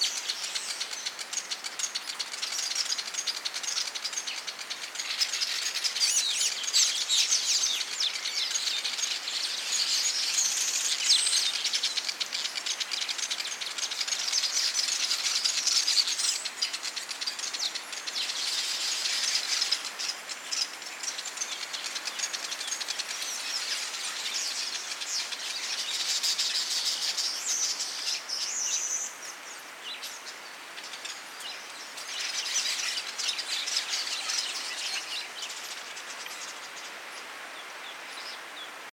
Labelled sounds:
Eastern Golden Weaver (Ploceus subaureus)
- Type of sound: call, song
- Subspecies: subaureus
- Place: Bonamanzi Game Park, KwaZulu-Natal, South Africa
- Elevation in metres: 70
- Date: 2019-11-07 14:39